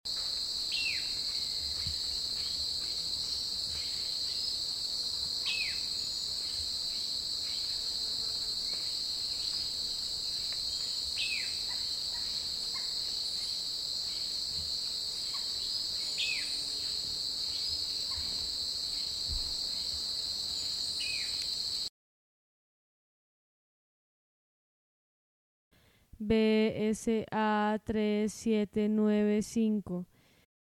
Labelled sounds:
Golden-headed Manakin (Ceratopipra erythrocephala)